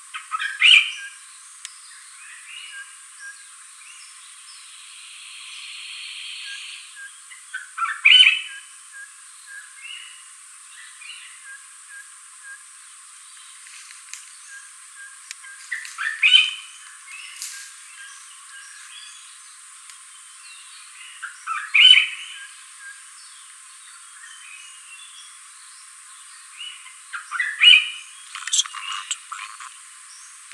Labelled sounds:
Black-browed Greenbul (Arizelocichla fusciceps)
- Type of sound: song